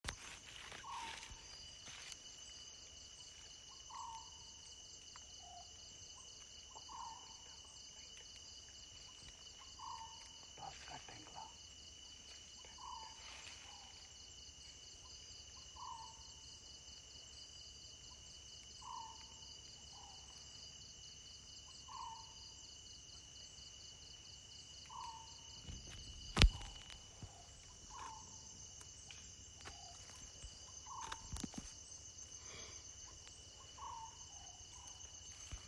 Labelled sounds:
Oriental Scops Owl (Otus sunia)
- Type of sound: call
- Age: adult
- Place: Chidiya Tapu, South Andaman, India
- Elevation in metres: 50
- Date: 2020-02-08 06:30